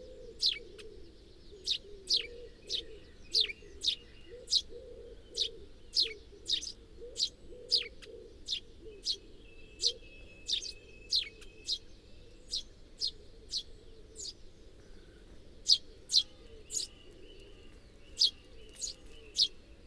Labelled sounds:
Eurasian Tree Sparrow (Passer montanus)
- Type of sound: call